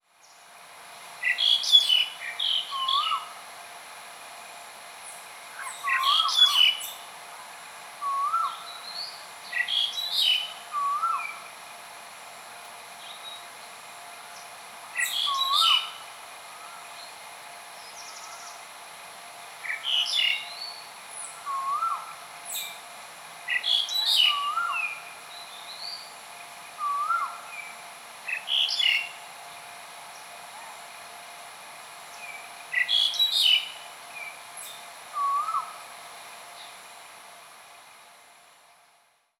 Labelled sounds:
Black-collared Starling (Gracupica nigricollis)
- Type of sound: subsong
- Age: adult
- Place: Queen Sirikit Park (near Bangkok), Chatuchak, Bangkok, Thailand
- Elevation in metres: 0
- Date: 2023-11-12 07:00